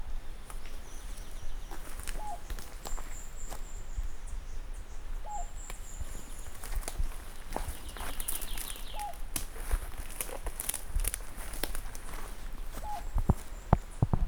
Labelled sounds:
Rufous-headed Ground Roller (Atelornis crossleyi)
- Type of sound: song
- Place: Moramanga District, Toamasina Province, Madagascar
- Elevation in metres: 1000
- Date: 2018-10-17 10:02
- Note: Singing from rain forest floor